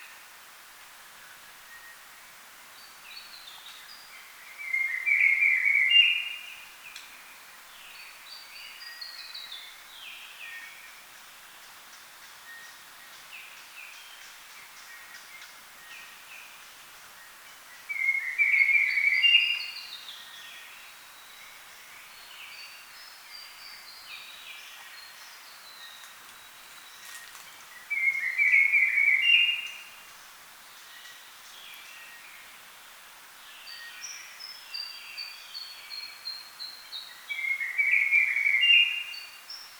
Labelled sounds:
Dapple-throat (Arcanator orostruthus)
- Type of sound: song